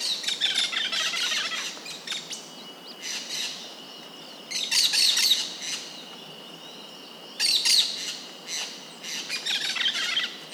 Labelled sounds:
Plain Parakeet (Brotogeris tirica)